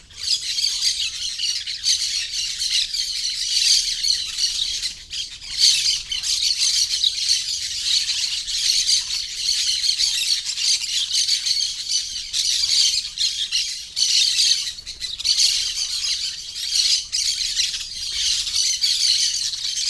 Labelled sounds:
Yellow-chevroned Parakeet (Brotogeris chiriri)
- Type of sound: song